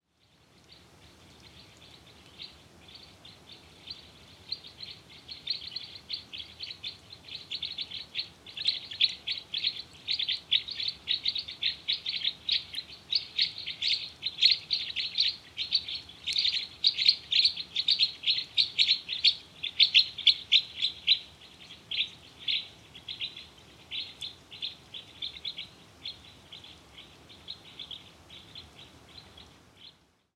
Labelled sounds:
Red Crossbill (Loxia curvirostra)
- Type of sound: flight call
- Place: Sönnerstgrundet, Umeå, Västerbottens län, Sweden
- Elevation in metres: 0
- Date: 2023-10-19 10:30